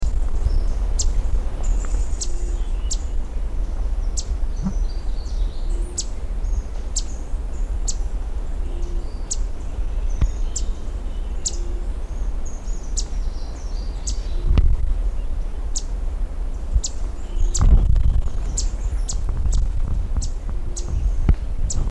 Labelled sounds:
Blackburnian Warbler (Setophaga fusca)
- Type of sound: call
- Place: Ecuador El Chaco, Ecuador
- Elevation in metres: 1400
- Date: 2005-03-25 15:00